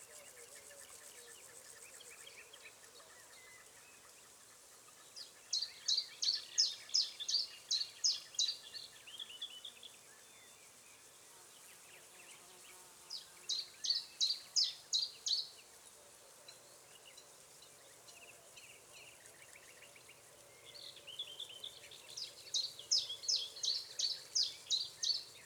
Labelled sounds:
Common Chiffchaff (Phylloscopus collybita)
- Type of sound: song